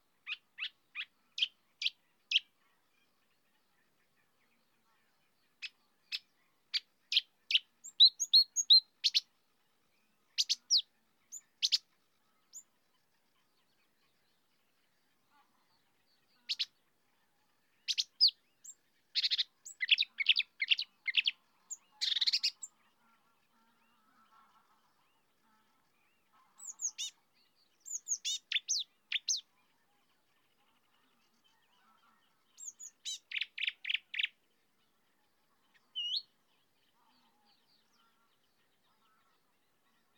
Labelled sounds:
Marsh Warbler (Acrocephalus palustris)
- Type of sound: song